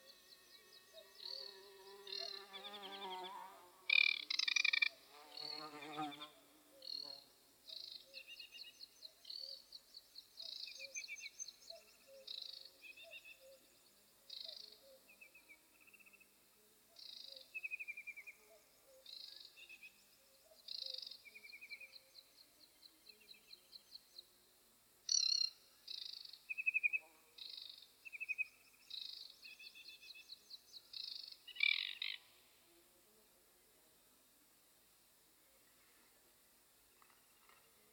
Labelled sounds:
Aquatic Warbler (Acrocephalus paludicola)
- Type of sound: song